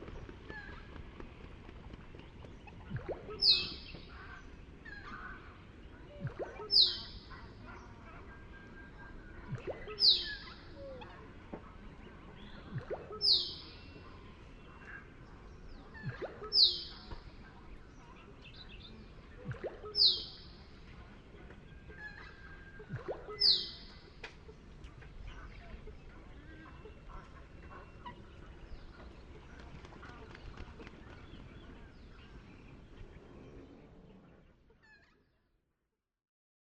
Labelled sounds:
Musk Duck (Biziura lobata)
- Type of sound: song